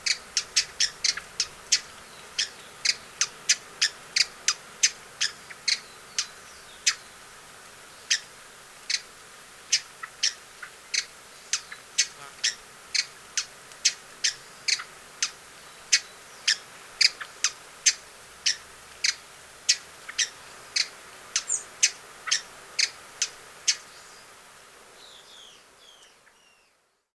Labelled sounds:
Hooded Visorbearer (Augastes lumachella)
- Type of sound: canto